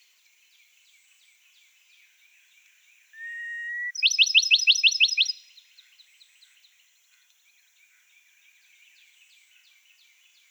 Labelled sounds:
Bachman's Sparrow (Peucaea aestivalis)
- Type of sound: song